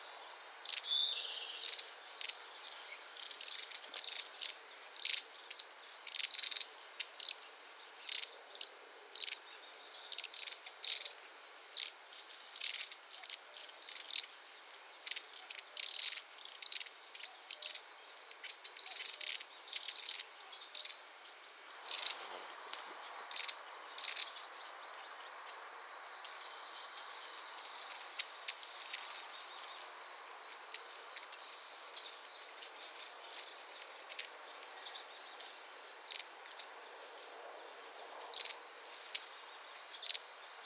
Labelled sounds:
Long-tailed Tit (Aegithalos caudatus)
- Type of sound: call
- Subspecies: caudatus
- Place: Bol'shaya Rechka, Irkutsky District, Irkutskaya oblast', Russian Federation
- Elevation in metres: 460
- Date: 2019-06-18 11:00